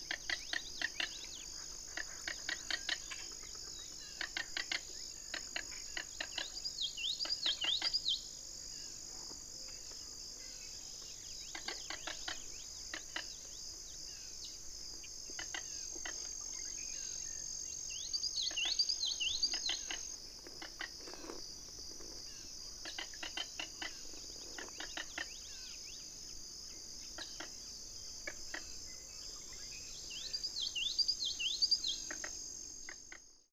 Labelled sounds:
King Rail (Rallus elegans)
- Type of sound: call